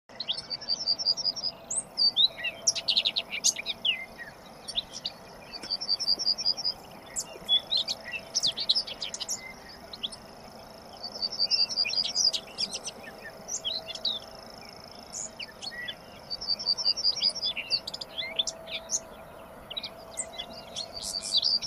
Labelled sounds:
Common Whitethroat (Curruca communis)
- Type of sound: song
- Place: Brandenburg (near Spreenhagen), Brandenburg, Germany
- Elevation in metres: 40
- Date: 2017-05-17 04:35